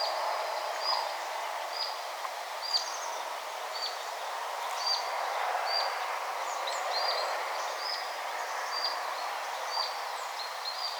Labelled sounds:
Collared Flycatcher (Ficedula albicollis)
- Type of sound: call
- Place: Allkvie änge, Gotland, Gotland County, Sweden
- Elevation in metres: 50
- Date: 2023-07-13 05:43